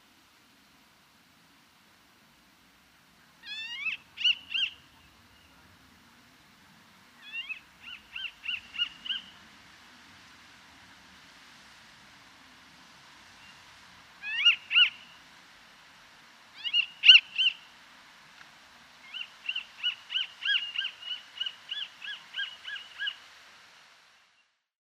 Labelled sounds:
Roadside Hawk (Rupornis magnirostris)
- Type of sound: Call